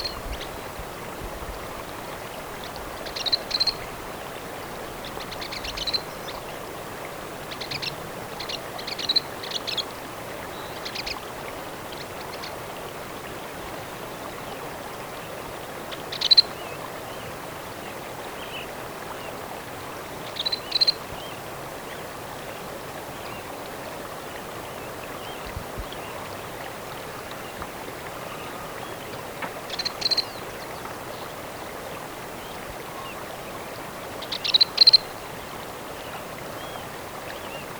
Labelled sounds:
Patagonian Forest Earthcreeper (Upucerthia saturatior)
- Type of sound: call